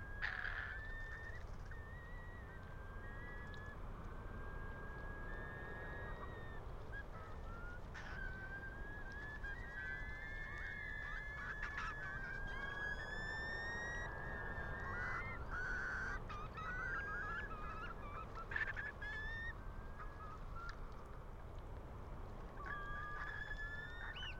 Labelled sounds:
Eurasian Whimbrel (Numenius phaeopus)
- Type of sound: call